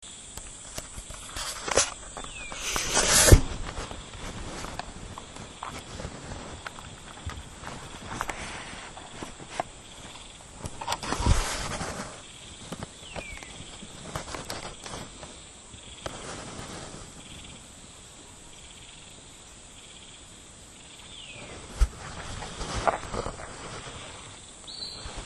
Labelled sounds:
African Cuckoo-Hawk (Aviceda cuculoides)
- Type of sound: flight call
- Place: forest road to Bergplaas, Wilderness, S. Cape, South Africa
- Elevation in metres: 416
- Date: 2012-01-25